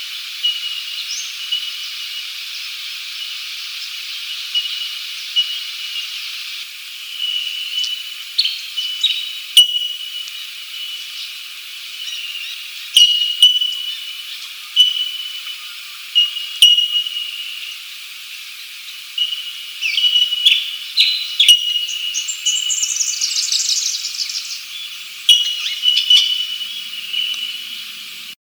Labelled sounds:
Bell Miner (Manorina melanophrys)
- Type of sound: song